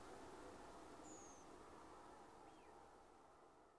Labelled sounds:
Redwing (Turdus iliacus)
- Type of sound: flight call
- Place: Horsham District (near Pulborough), West Sussex, England, United Kingdom
- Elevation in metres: 10
- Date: 2017-11-25 06:00